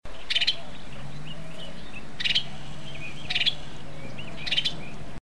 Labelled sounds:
Western Tanager (Piranga ludoviciana)
- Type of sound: call
- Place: Rio La Purisima above San Isidro, Baja Sur, Mexico
- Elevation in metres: 100
- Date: 2007-03-16 10:00